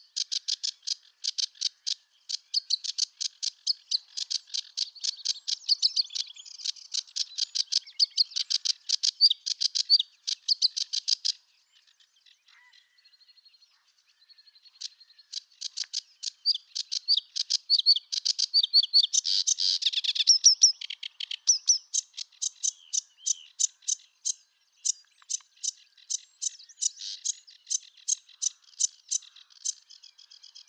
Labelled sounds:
Sedge Warbler (Acrocephalus schoenobaenus)
- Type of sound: song